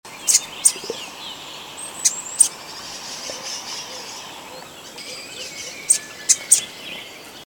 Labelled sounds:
Luzon Sunbird (Aethopyga jefferyi)
- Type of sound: call
- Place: Awan-Igid trail, Mountain Province, Luzon, Philippines
- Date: 2009-02-23
- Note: Female calling from flowering shrub